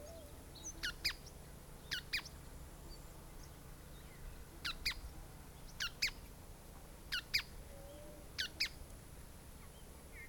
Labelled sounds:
Hoary-throated Spinetail (Synallaxis kollari)
- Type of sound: song